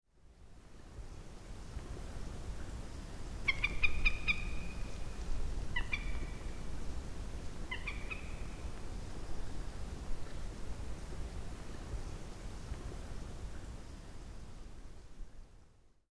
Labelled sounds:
Northern Goshawk (Accipiter gentilis)
- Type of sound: alarm call
- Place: Naturpark Stromberg-Heuchelberg, Baden-Württemberg, Germany
- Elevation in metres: 420
- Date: 2016-03-07